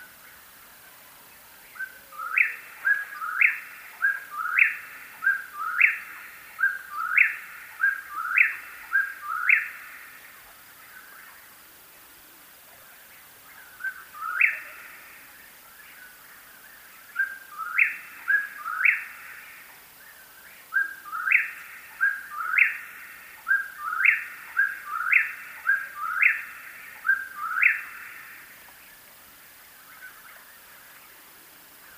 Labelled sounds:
Eastern Whip-poor-will (Antrostomus vociferus)